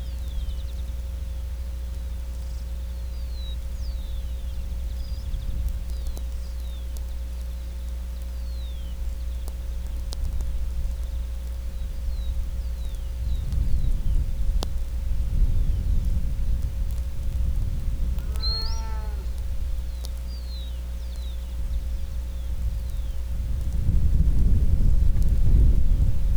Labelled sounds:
Curve-billed Tinamou (Nothoprocta curvirostris)
- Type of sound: song